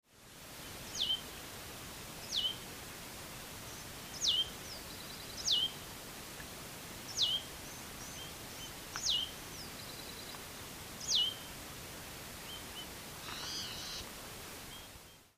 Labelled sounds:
Hutton's Vireo (Vireo huttoni)
- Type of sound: song
- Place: Laguna Meadows trail, Chisos Mts, Brewster Co., TX, United States
- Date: 2010-07-14